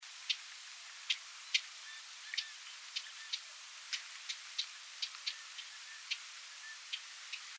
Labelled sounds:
Eastern Olivaceous Warbler (Iduna pallida)
- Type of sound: call
- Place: Akrotiri, Limassol, Cyprus
- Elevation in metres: 0
- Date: 2022-04-23 07:30